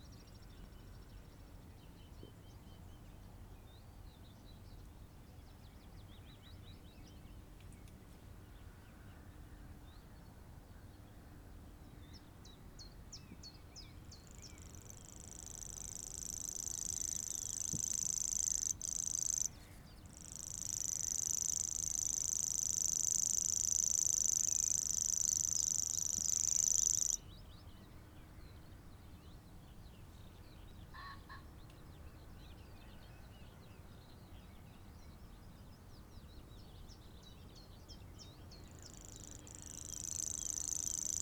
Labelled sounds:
Common Grasshopper Warbler (Locustella naevia)
- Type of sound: song